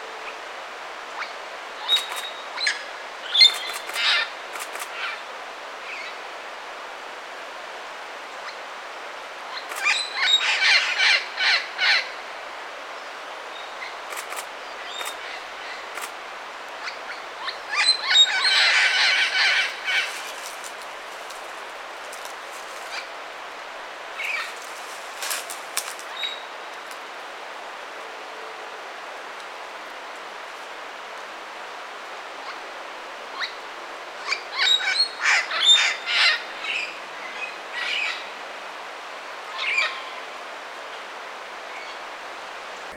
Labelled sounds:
Lilac-crowned Amazon (Amazona finschi)
- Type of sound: call